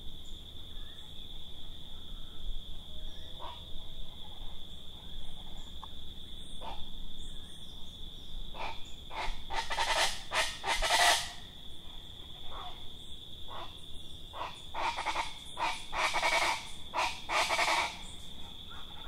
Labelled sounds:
Colombian Chachalaca (Ortalis columbiana)
- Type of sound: song